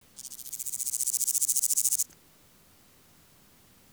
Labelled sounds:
Lesser Mottled Grasshopper (Stenobothrus stigmaticus)
- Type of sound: calling song
- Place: N.P.Veluwezoom, Beekhuizerhei, Netherlands
- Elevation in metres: 85
- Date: 1992-09-09